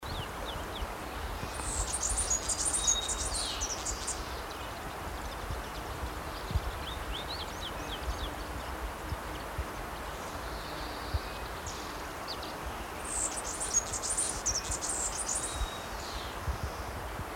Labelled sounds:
Slaty Finch (Haplospiza rustica)
- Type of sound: song
- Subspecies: rustica
- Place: Zamora-Chinchipe: Reserva Tapichalaca, Ecuador
- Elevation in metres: 2500
- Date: 2005-08-31 08:00